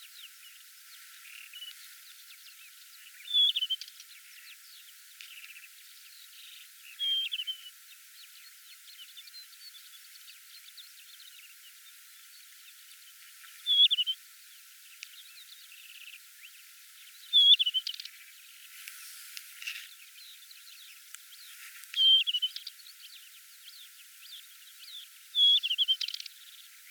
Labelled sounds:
Desert Wheatear (Oenanthe deserti)